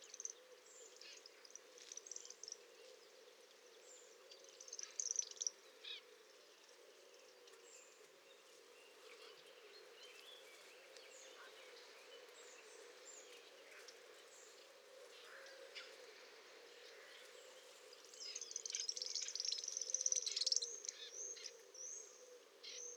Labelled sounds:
Common Grasshopper Warbler (Locustella naevia)